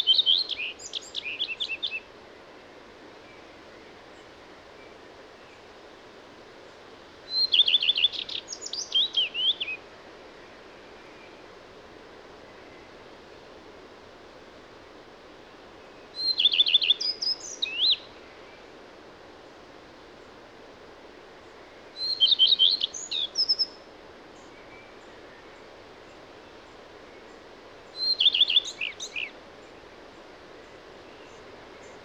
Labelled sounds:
Common Redstart (Phoenicurus phoenicurus)
- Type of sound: song